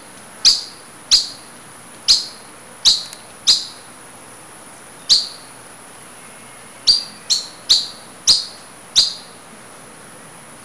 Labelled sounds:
Melodious Blackbird (Dives dives)
- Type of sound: call
- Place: Rancho Cielito, Tamaulipas, Mexico
- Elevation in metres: 100
- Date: 2000-06-02 16:00
- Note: ID certainty 100%. (Archiv. tape 102 side A track 36 seq. A)